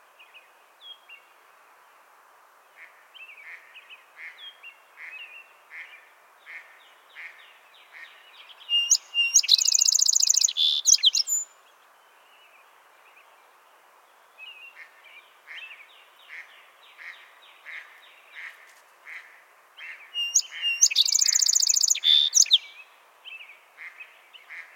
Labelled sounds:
Song Sparrow (Melospiza melodia)
- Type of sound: song